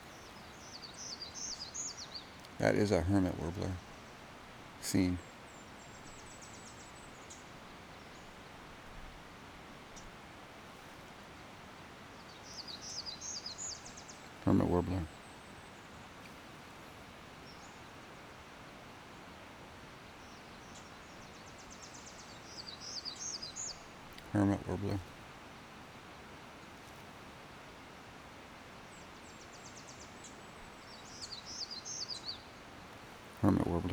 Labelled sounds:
Hermit Warbler (Setophaga occidentalis)
- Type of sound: song
- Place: Carlotta, Humboldt County, California, United States
- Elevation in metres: 80
- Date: 2015-05-06 07:42
- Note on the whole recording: This recording showcases 10 complete songs of a male Hermit Warbler. This bird was singing from a douglas fir tree